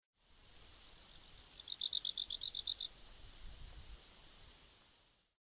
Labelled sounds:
Short-billed Miner (Geositta antarctica)
- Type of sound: song
- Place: Estancia 25 de Mayo (La Seccion), El Calafate, Santa Cruz, Argentina
- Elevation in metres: 25